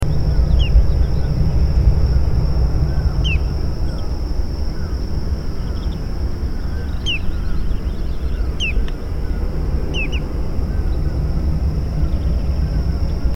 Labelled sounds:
Lesser Yellowlegs (Tringa flavipes)
- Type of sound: call
- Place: Minatitlan, refineria de SAnta Alejandrina, Veracruz, Mexico
- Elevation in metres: 40
- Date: 2013-03-13 07:30
- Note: Bird flying over